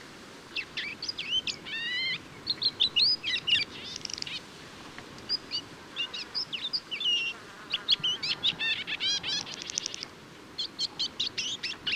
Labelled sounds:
Red-chested Swallow (Hirundo lucida)
- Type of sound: song